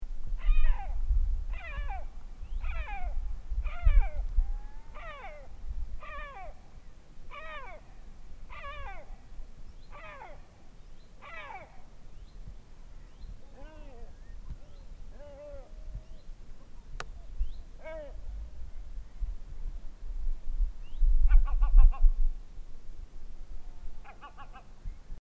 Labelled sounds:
Great Black-backed Gull (Larus marinus)
- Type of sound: flight call
- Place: Pier Rd End (near Vidlin), Shetland Islands, Scotland, United Kingdom
- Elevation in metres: 20
- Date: 2022-08-12 10:00